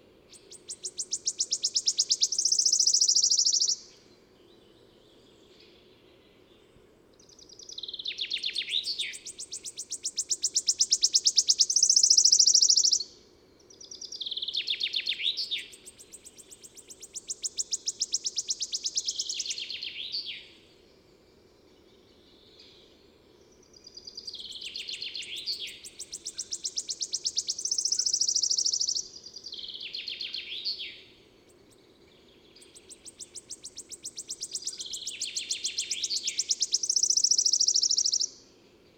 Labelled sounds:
Wood Warbler (Phylloscopus sibilatrix)
- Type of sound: song